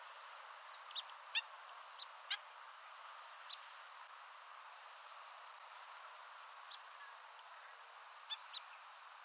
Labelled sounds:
Black-winged Stilt (Himantopus himantopus)
- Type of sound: call, flight call
- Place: La janda, Barbate, Spain
- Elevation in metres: 100
- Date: 2017-09-30 11:00